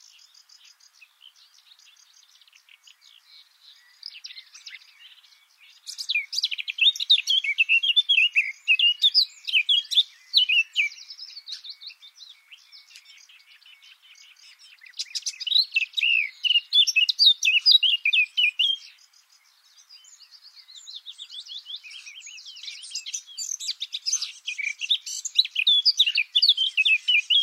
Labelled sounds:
Eurasian Blackcap (Sylvia atricapilla)
- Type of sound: song